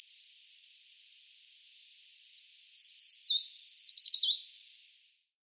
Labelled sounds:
Eurasian Treecreeper (Certhia familiaris)
- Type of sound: song
- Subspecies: macrodactyla
- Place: Habkern, Interlaken District, Canton of Bern, Switzerland
- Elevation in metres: 1300
- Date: 2014-04-17 12:00